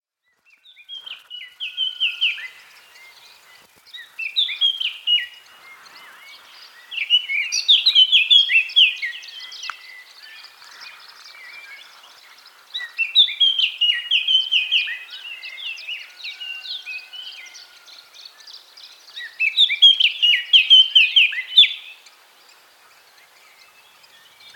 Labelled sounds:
Eurasian Blackcap (Sylvia atricapilla)
- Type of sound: song
- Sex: male
- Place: Teno (near Los Silos), Santa Cruz de Tenerife, Canarias, Spain
- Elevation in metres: 550
- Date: 2017-04-12 07:58